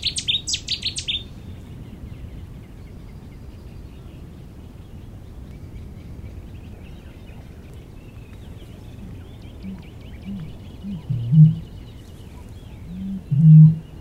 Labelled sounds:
Eurasian Bittern (Botaurus stellaris)
- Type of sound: song